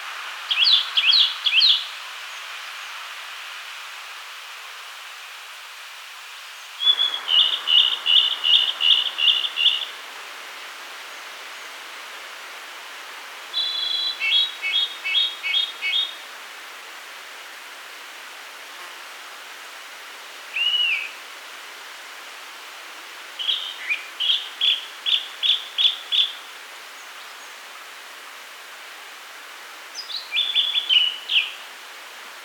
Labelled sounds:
Zappey's Flycatcher (Cyanoptila cumatilis)
- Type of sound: song